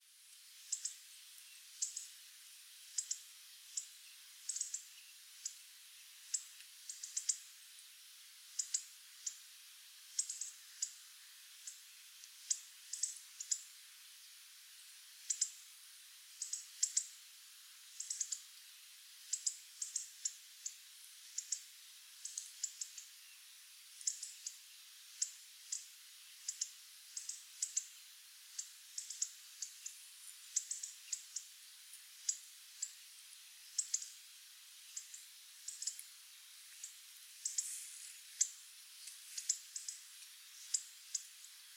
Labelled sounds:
Hawfinch (Coccothraustes coccothraustes)
- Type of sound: call
- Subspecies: coccothraustes
- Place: Les Champs Ronds, Péron, Ain, France
- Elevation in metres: 460
- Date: 2014-11-22 11:30